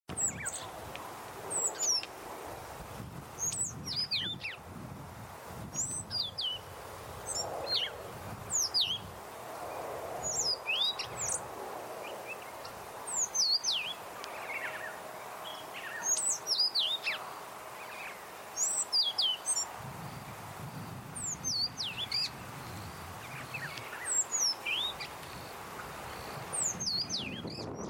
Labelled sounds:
Southern Black Flycatcher (Melaenornis pammelaina)
- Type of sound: song
- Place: Grahamstown, Western District, Eastern Cape, South Africa
- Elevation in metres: 480
- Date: 2016-08-25 16:00
- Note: Seen calling from the top of a thorn tree in the late afternoon in late winter